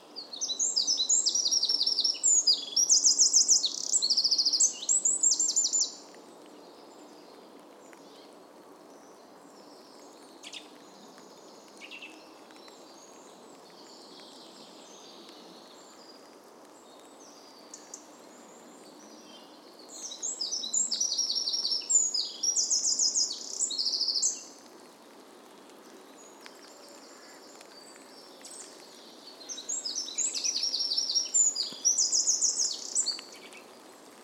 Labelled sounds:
Eurasian Wren (Troglodytes troglodytes)
- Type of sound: song
- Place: Drongengoedbos, Ursel, Oost-Vlaanderen, Belgium
- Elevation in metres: 20
- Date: 2023-03-18 08:30